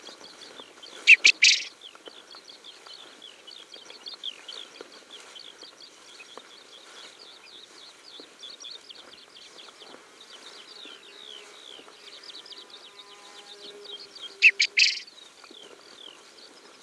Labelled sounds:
Japanese Quail (Coturnix japonica)
- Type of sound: song
- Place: Kabansky District, Buryatiya Republits, Russian Federation
- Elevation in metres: 460
- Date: 2019-06-23 05:00